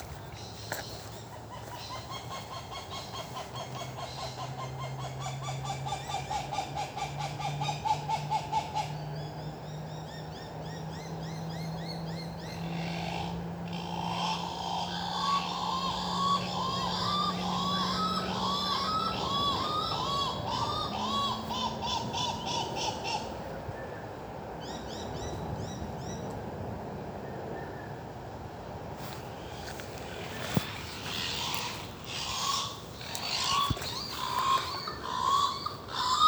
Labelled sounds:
Channel-billed Cuckoo (Scythrops novaehollandiae)